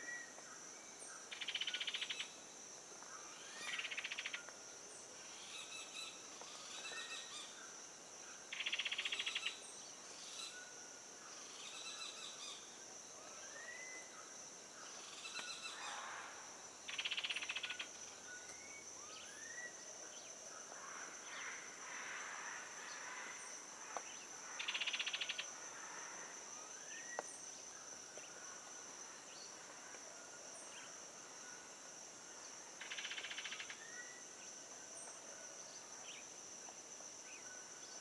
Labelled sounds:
Black-faced Cotinga (Conioptilon mcilhennyi)
- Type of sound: song